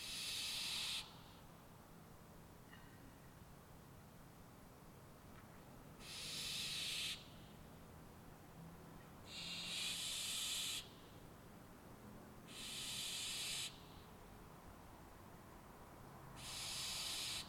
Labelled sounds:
Western Barn Owl (Tyto alba)